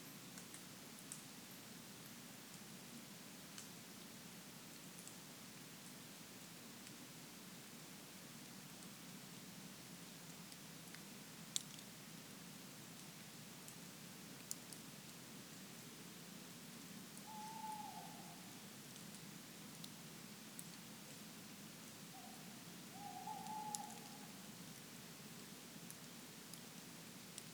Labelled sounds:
Tawny Owl (Strix aluco)
- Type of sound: song